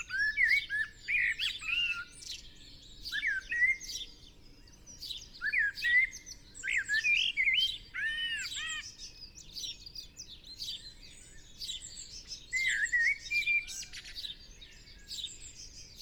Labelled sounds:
Common Blackbird (Turdus merula)
- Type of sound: song